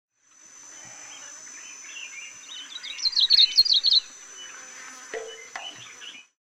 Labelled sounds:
Yellow-bellied Eremomela (Eremomela icteropygialis)
- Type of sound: song
- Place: Spreethoogte Pass area, Namibia
- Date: 2016-11-07 10:00